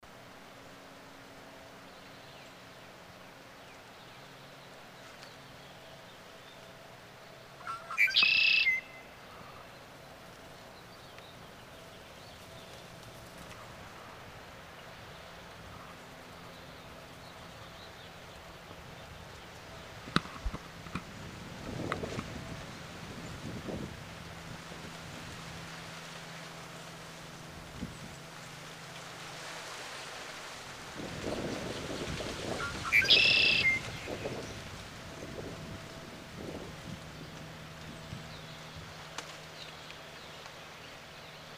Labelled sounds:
Red-winged Blackbird (Agelaius phoeniceus)
- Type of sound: call, song
- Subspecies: phoeniceus
- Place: Skidaway Island, Chatham County, GA USA, United States
- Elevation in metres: 3
- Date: 2013-05-30 16:30
- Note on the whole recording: Singing from high branches in a local shrub commonly called wax myrtle, next to a lagoon. Typically the male of this species displays its chevrons at this time of year. I did not observe that behavior since the bird was on the back (